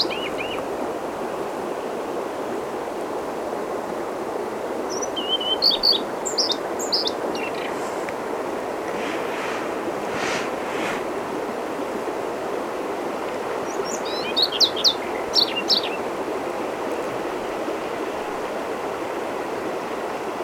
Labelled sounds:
Siberian Rubythroat (Calliope calliope)
- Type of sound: song